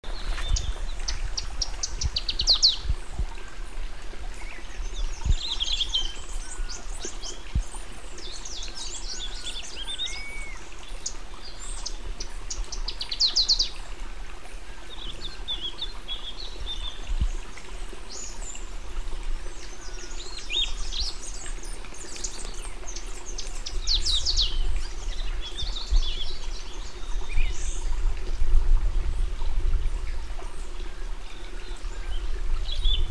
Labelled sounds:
Black-crested Warbler (Myiothlypis nigrocristata)
- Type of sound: song
- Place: Corral Grande, Zona Reservada Laquipampa, Ferrenafe, Lambayeque, Peru
- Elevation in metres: 1800
- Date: 2006-02-22